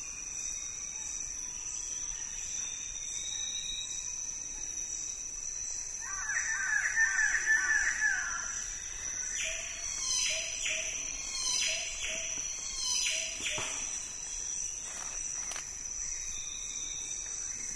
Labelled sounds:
Standardwing (Semioptera wallacii)
- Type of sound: song